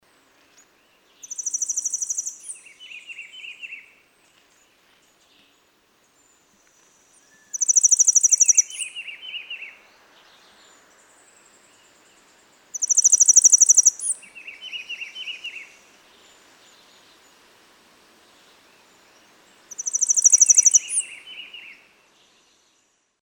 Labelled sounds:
Temminck's Seedeater (Sporophila falcirostris)
- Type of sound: song
- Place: Parque do Zizo, Sao Paulo state, Brazil
- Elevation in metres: 650
- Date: 2006-11-05 07:10
- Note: Humid forest. Single adult male, high up in a tree with no bamboo